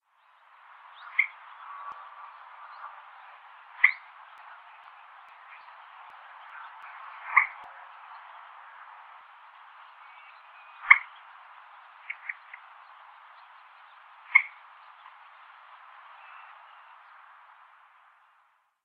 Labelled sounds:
Common Moorhen (Gallinula chloropus)
- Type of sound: call
- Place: Schardam, Zeevang, Noord-Holland, Netherlands
- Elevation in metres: 0
- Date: 2014-09-06 09:00
- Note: Habitat: fallow area with some trees and blackberry bush